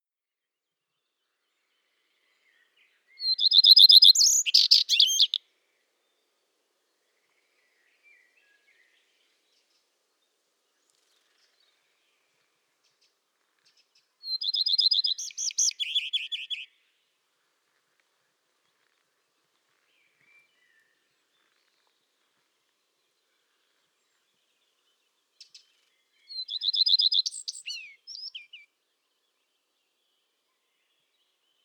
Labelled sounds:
Common Redstart (Phoenicurus phoenicurus)
- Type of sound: call, song
- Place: De Koog, Texel, North Holland, Netherlands
- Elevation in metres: 10
- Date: 2021-05-30 8:55